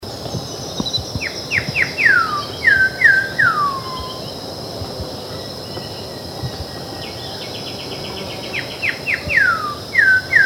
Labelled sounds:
Blue-grey Saltator (Saltator coerulescens)
- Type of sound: song
- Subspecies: azarae
- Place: Morona-Santiago: e-slope Cord. de Cutucú: Uuntsuants, Ecuador
- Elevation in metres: 520
- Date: 2002-02-04